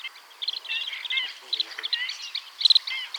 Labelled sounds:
Temminck's Stint (Calidris temminckii)
- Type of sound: flight call, trill
- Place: Saint-Laurent-d'Aigouze, Gard, Occitanie, France
- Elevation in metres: 0
- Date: 2017-07-30 06:30